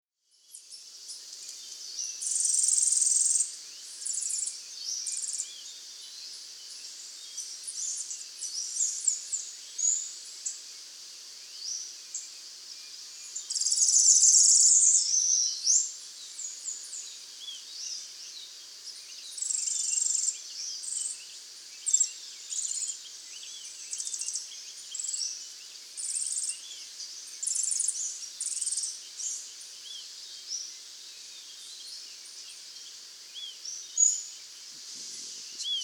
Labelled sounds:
Yellow-faced Grassquit (Tiaris olivaceus)
- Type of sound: song
- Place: Tapantí NP, Cartago, Costa Rica
- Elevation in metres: 1250
- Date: 2010-03-17 06:00